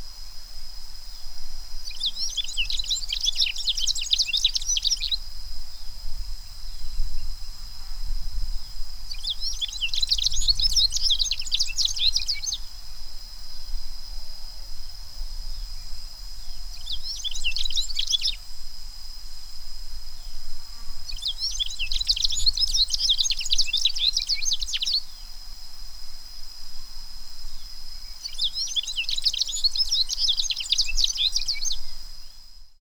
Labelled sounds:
Cape Canary (Serinus canicollis)
- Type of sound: song